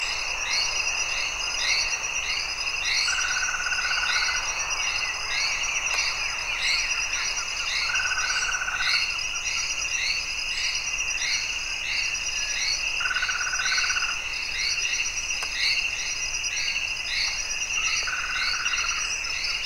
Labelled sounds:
Planalto Slaty Antshrike (Thamnophilus pelzelni)
- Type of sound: call
- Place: Chapada de Araripe, Ceará, Brazil
- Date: 2004-01-28 17:00
- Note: ID certainty 100%. (Archiv. tape 303 side B track 19 seq. A)